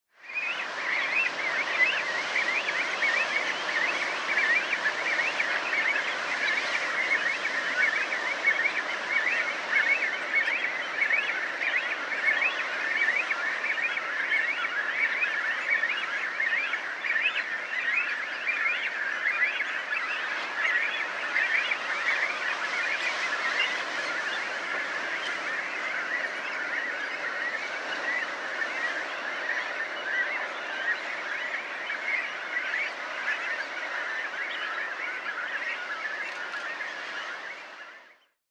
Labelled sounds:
Cape Cormorant (Phalacrocorax capensis)
- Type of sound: call
- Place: Stone Point, Betty's Bay, Western Cape, South Africa
- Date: 2017-09-26 12:00
- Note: Mainly high-pitched calls of pulli in nest at a breeding colony